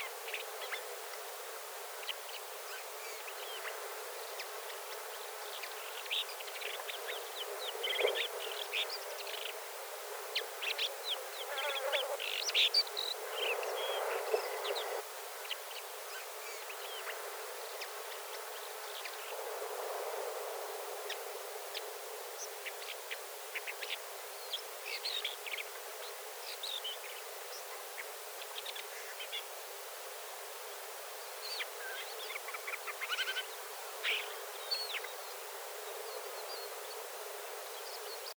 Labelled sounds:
Isabelline Shrike (Lanius isabellinus)